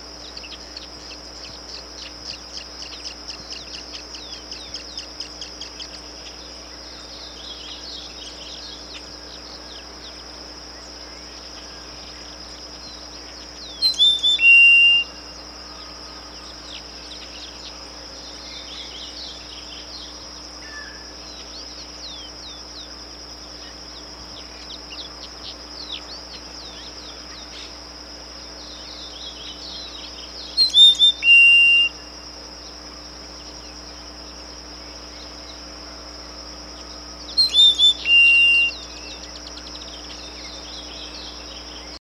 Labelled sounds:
Scarlet-headed Blackbird (Amblyramphus holosericeus)
- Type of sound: song